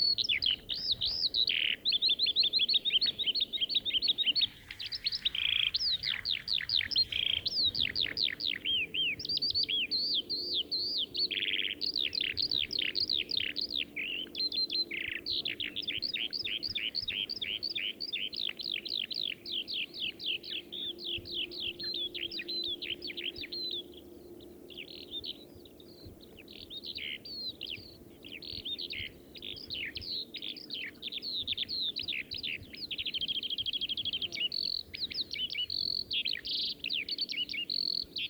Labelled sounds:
Eurasian Skylark (Alauda arvensis)
- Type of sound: song